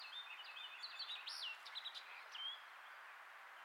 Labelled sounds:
Orchard Oriole (Icterus spurius)
- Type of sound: song
- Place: Pittsburgh, Allegheny County, Pennsylvania, United States
- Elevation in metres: 240
- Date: 2020-04-29 17:00